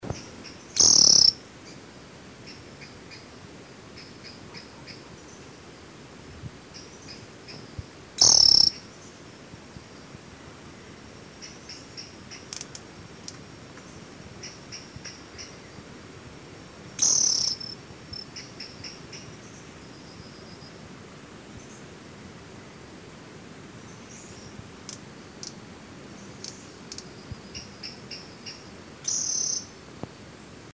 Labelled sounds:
Bronze-olive Pygmy Tyrant (Pseudotriccus pelzelni)
- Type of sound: song
- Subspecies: annectens
- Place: El Oro: Reserva Buenaventura 9 km WNW Piñas, Ecuador
- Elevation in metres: 900
- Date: 1991-04-14